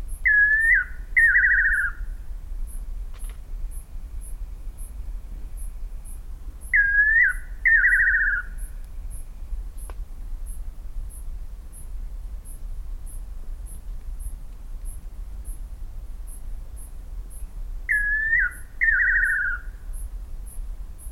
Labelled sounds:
Black-shouldered Nightjar (Caprimulgus nigriscapularis)
- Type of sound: song